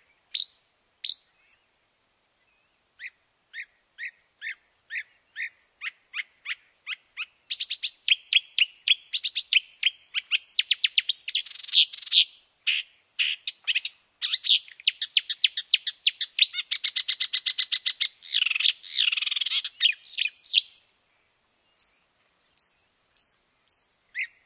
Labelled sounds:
Marsh Warbler (Acrocephalus palustris)